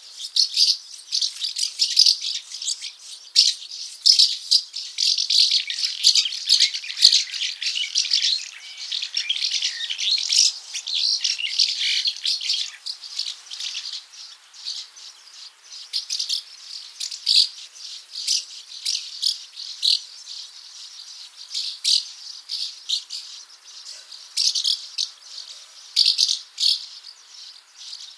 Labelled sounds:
Common House Martin (Delichon urbicum)